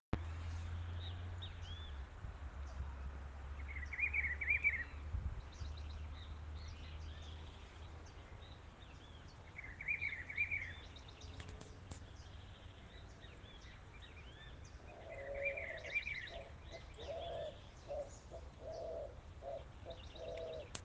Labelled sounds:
Rufous-browed Peppershrike (Cyclarhis gujanensis)
- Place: Ruta 36 Y Klm.39.500 (near Los Cerrillos), Los Cerrillos, Departamento de Canelones, Uruguay
- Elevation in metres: 40
- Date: 2023-08-26 09:00
- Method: in the hand
- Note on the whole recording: The song was not modified only y change the format to wav because i used a phone to recorded this bird. The habitat is a food forest garden with many native species from Uruguay but there are many exotic too that we planted. Is visiting us very often!